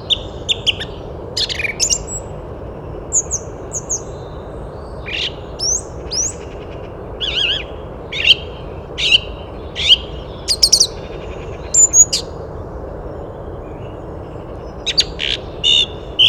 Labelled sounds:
Song Thrush (Turdus philomelos)